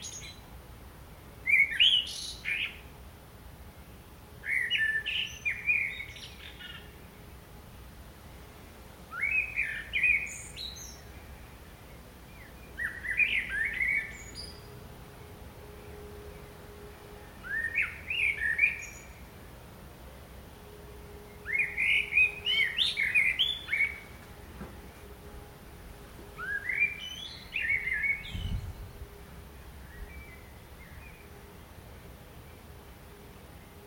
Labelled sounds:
Common Blackbird (Turdus merula)
- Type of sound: song